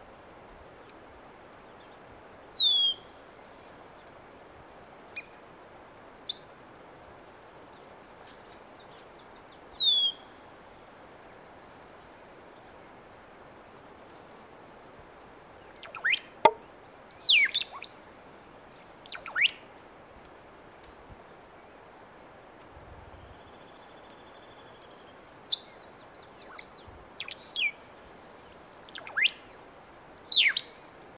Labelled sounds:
Scrub Blackbird (Dives warczewiczi)
- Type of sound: song